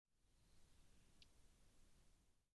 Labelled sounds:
Dusky Warbler (Phylloscopus fuscatus)
- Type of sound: call
- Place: Greifswalder Oie, Mecklenburg-Vorpommern, Germany
- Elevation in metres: 10
- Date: 2020-12-02 14:00